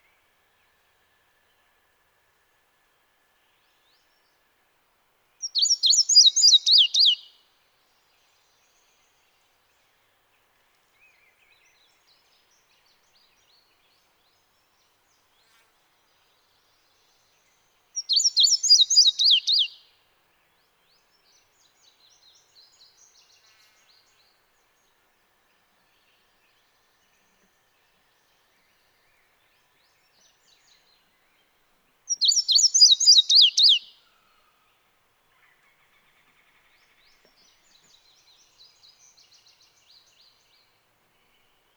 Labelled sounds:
Indigo Bunting (Passerina cyanea)
- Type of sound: song